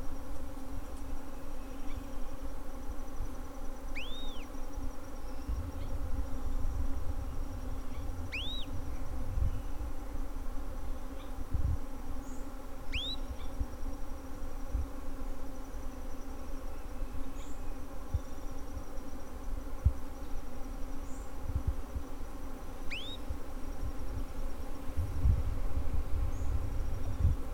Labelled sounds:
Long-tailed Tyrant (Colonia colonus)
- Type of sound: song